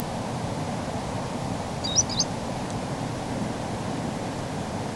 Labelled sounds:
Green Sandpiper (Tringa ochropus)
- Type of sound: nocturnal flight call
- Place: Ireland (near Ballyvoge), Cork, County Cork, Ireland
- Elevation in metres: 50
- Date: 2021-09-17 03:00